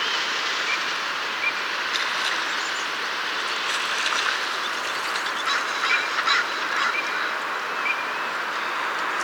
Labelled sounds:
Green-winged Teal (Anas carolinensis)
- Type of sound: call
- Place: Kitslano Beach, Canada
- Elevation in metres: 10
- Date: 2020-02-28 11:30